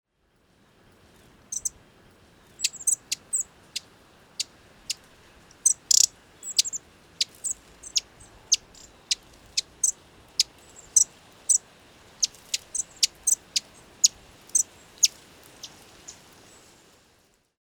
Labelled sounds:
Black-throated Bushtit (Aegithalos concinnus)